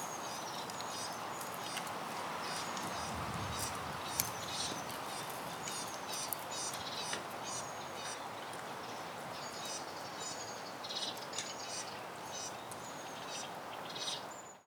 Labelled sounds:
Melodious Warbler (Hippolais polyglotta)
- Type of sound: begging call, call
- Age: nestling
- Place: observatorio de la rocina, el rocío, huelva, andalucía, Spain
- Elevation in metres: 10
- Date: 2022-07-02 12:25